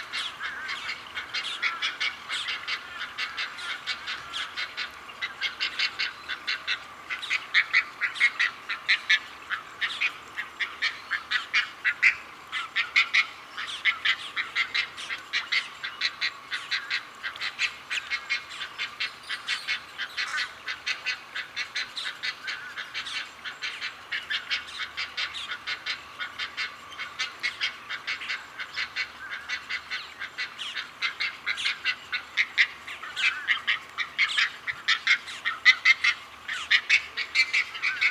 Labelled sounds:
Great Egret (Ardea alba)
- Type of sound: begging call